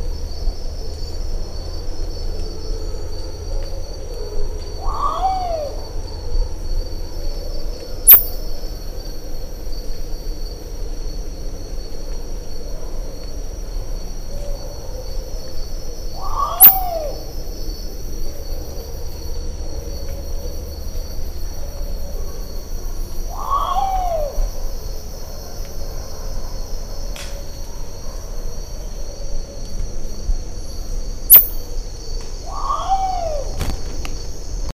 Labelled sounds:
Long-tailed Potoo (Nyctibius aethereus)
- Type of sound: song